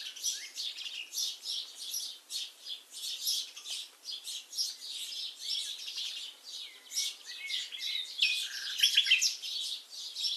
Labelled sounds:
House Sparrow (Passer domesticus)